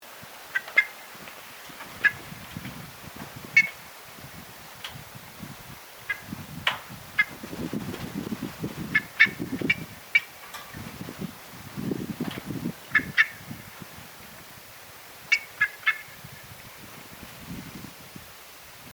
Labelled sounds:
Black-faced Ibis (Theristicus melanopis)
- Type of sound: call, flight call
- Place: Puesto Huevo-Meseta Lago Buenos Aires, Santa Cruz Province, Argentina
- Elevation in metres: 1300
- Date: 2019-03-01 11:30
- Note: Pair circling overhead